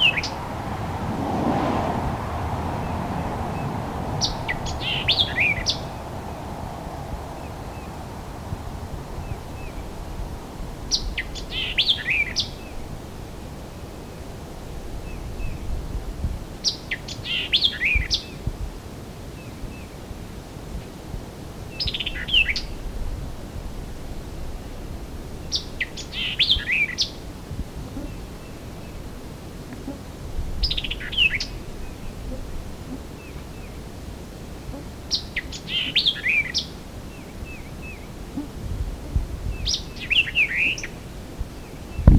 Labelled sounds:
White-eyed Vireo (Vireo griseus)
- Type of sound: song